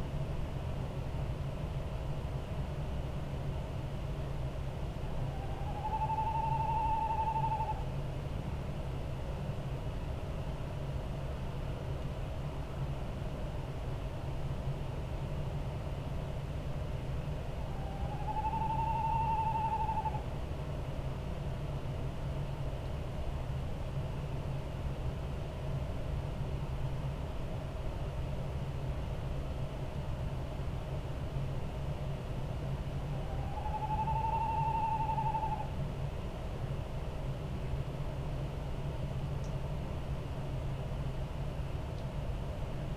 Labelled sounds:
Tawny Owl (Strix aluco)
- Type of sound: call